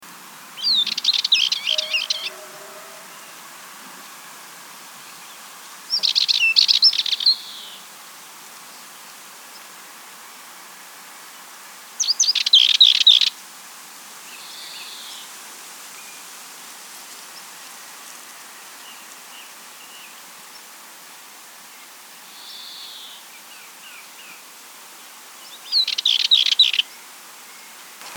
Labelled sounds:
Dartford Warbler (Curruca undata)
- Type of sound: song
- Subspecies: dartfordiensis
- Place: c3km E of Lyndhurst, New Forest, Hampshire, England, United Kingdom
- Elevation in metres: 20
- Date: 2016-06-17 15:35